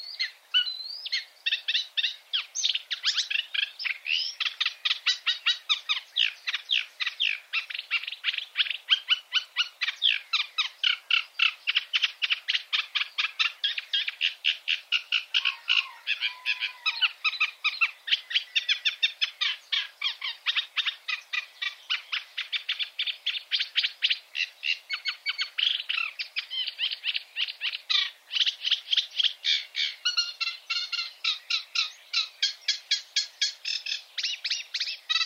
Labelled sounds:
Eurasian Reed Warbler (Acrocephalus scirpaceus)
- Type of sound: song